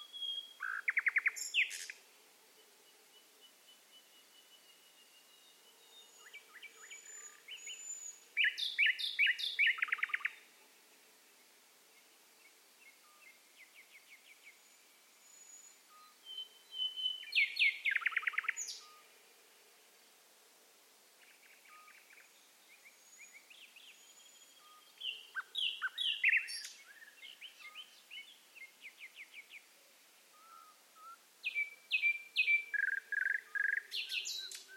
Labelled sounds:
Common Nightingale (Luscinia megarhynchos)
- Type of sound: song